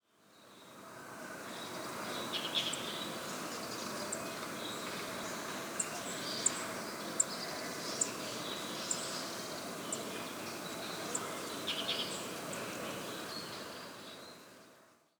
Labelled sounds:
Yellow-throated Bunting (Emberiza elegans)
- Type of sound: call, flight call
- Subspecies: elegans
- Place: Tianlin Community, Shanghai, China
- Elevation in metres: 10
- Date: 2022-11-21 09:31